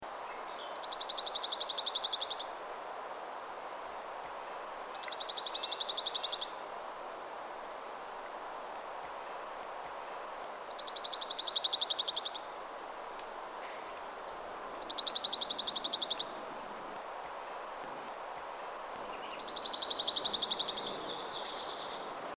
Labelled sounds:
Dark-eyed Junco (Junco hyemalis)
- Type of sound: song
- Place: Keenes Horse Camp/ Muddy Meadows Area, Skamania County, Washington, United States
- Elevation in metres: 1300
- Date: 2015-06-17 11:20